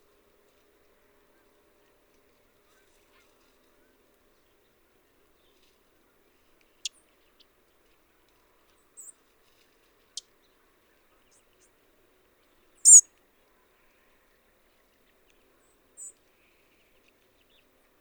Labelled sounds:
LeConte's Sparrow (Ammospiza leconteii)